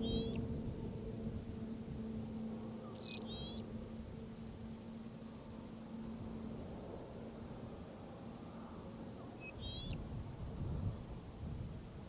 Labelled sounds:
Dupont's Lark (Chersophilus duponti)